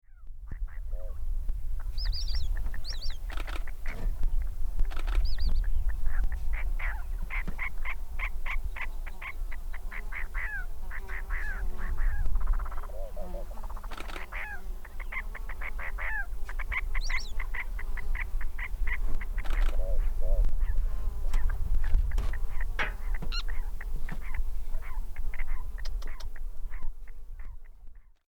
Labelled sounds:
Sand-colored Nighthawk (Chordeiles rupestris)
- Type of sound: call
- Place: Explor Napo lodge (river island), Peru
- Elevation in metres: 200
- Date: 2008-09-23 11:00
- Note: calls from roosting birds